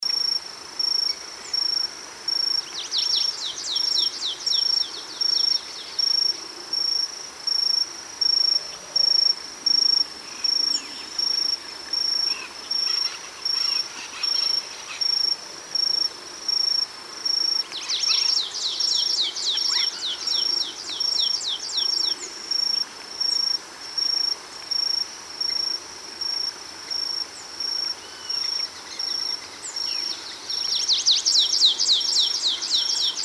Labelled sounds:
Stripe-tailed Yellow Finch (Sicalis citrina)
- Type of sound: song
- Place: Tiradentes. Serra de São José, Brazil
- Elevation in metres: 1100
- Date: 2001-03-16 07:04
- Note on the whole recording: cerrado - natural song of bird on rocky hillside, c.100m away - unseen